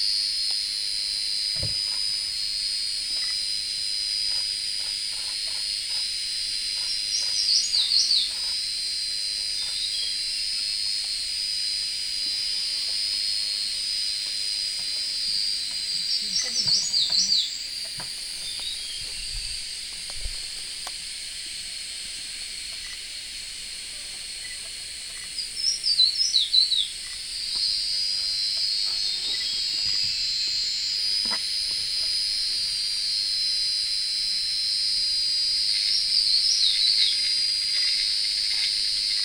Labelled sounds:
Limestone Leaf Warbler (Phylloscopus calciatilis)
- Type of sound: song